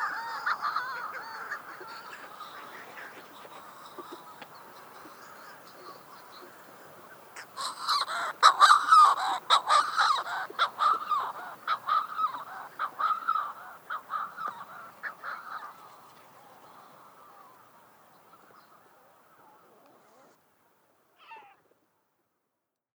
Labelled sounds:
Manx Shearwater (Puffinus puffinus)
- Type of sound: Night flight calling